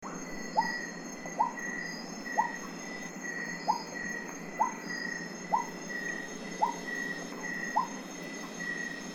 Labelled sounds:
Pauraque (Nyctidromus albicollis)
- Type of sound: call
- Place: RPPN Estação Veracel, Porto Seguro, Bahia, Brazil
- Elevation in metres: 90
- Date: 2017-03-30 19:30